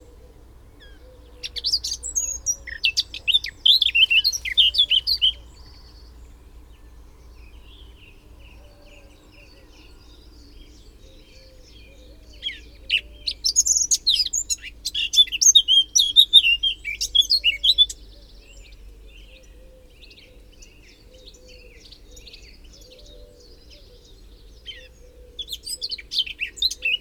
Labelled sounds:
Eurasian Blackcap (Sylvia atricapilla)
- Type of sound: song
- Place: Ryedale District (near Helperthorpe), North Yorkshire, England, United Kingdom
- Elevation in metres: 80
- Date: 2016-06-30 05:51